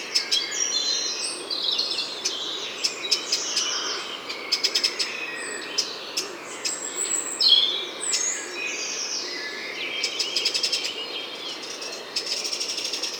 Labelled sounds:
Eurasian Wren (Troglodytes troglodytes)
- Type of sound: alarm call